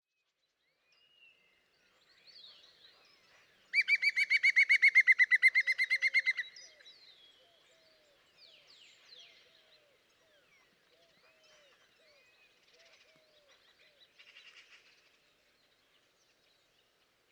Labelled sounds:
Iberian Green Woodpecker (Picus sharpei)
- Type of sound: song
- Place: Vega de Toledo (near San Martín de Montalbán), Toledo, Castile-La Mancha, Spain
- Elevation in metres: 550
- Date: 2022-03-22 09:30